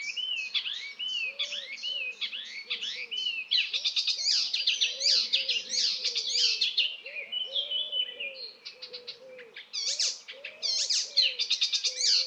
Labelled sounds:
Icterine Warbler (Hippolais icterina)
- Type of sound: song